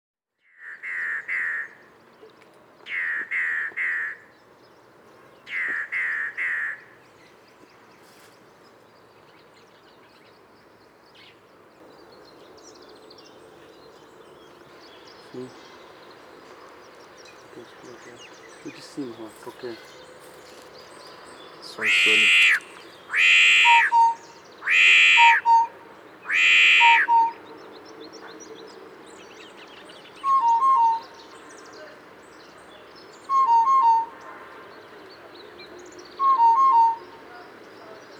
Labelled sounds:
Ethiopian Boubou (Laniarius aethiopicus)
- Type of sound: call, duet, song
- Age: adult
- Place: Addis Ababa, Ethiopia
- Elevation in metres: 2300
- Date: 2023-05-04 10:30